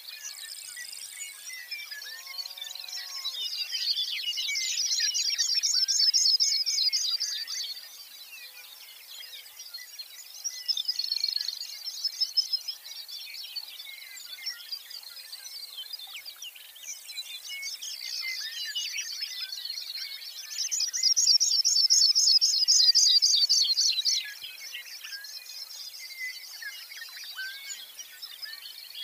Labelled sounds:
Sprague's Pipit (Anthus spragueii)
- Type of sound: flight song